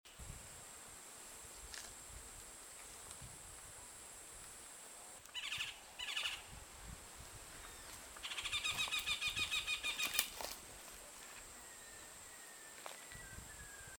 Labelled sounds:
Yellow-tufted Woodpecker (Melanerpes cruentatus)
- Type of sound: call
- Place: Finca San Jorge, Morelia/Caquetá, Colombia
- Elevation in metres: 240
- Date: 2021-01-04 15:00